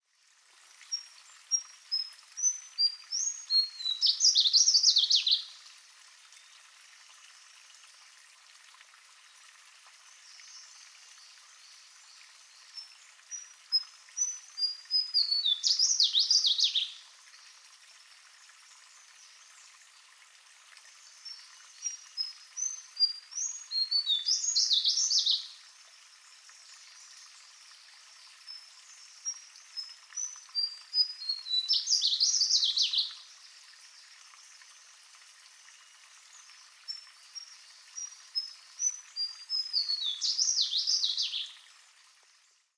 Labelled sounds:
Slaty-bellied Tesia (Tesia olivea)
- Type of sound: song
- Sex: male
- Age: adult
- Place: Doi Inthanon National Park, Summit, Thailand
- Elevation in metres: 2500
- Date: 2022-04-11 09:00